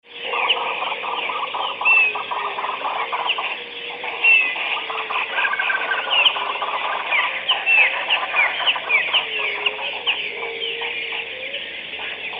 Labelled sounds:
Greater Ani (Crotophaga major)
- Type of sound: song
- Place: Hostettler, Itapua, Paraguay
- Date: 2001-11-28